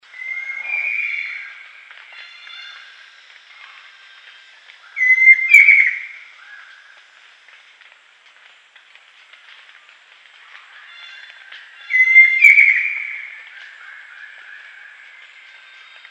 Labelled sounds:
Hook-billed Kingfisher (Melidora macrorrhina)
- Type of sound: song
- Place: Kiunga Km17 on road to Tabubil, Papua New Guinea
- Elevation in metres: 70
- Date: 2007-06-24 09:18